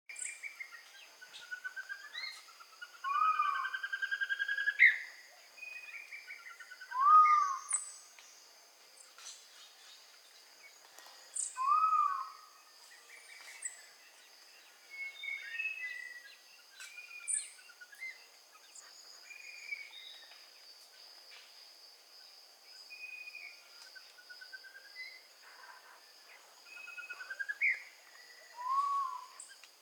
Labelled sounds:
Screaming Piha (Lipaugus vociferans)
- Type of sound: call, song
- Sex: male
- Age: adult
- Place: Sadiri Lodge, Bolivia
- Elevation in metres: 800
- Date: 2023-11-06 06:53
- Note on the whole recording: warm-up calls; interval shortened at 0:52, 1:18